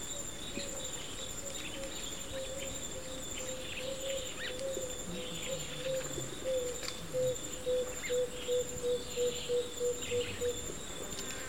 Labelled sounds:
Blue-spotted Wood Dove (Turtur afer)
- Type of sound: song
- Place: Le Copalier, Forêt Classée Comoe-Leraba, Cascades, Burkina Faso
- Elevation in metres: 240
- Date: 2012-12-09 13:30